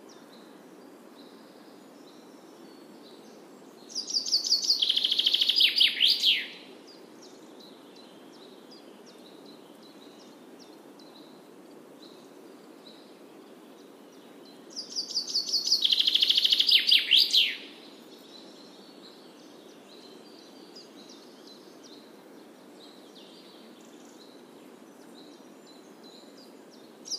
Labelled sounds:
Common Chaffinch (Fringilla coelebs)
- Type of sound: song